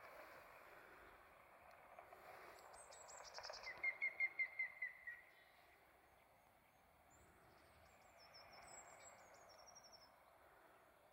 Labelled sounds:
Grey-headed Woodpecker (Picus canus)
- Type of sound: song
- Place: Lafsen, Uppsala län, Sweden
- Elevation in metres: 50
- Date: 2019-02-17 09:00